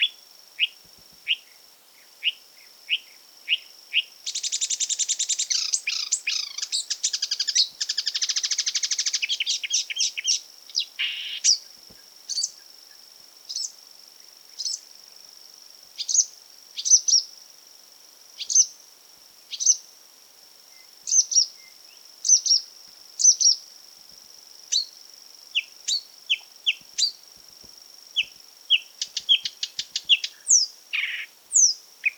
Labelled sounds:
Marsh Warbler (Acrocephalus palustris)
- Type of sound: song